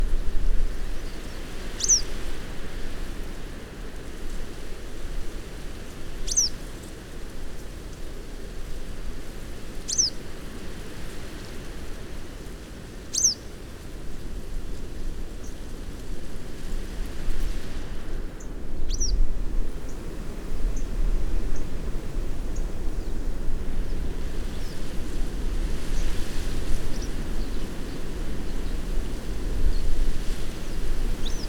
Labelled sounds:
Western Yellow Wagtail (Motacilla flava)
- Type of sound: call, flight call
- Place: Ryedale District (near West Heslerton), North Yorkshire, England, United Kingdom
- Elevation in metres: 160
- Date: 2018-06-18 06:38